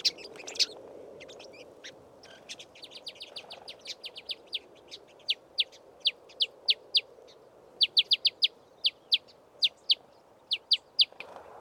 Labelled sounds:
Greater Double-collared Sunbird (Cinnyris afer)
- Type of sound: song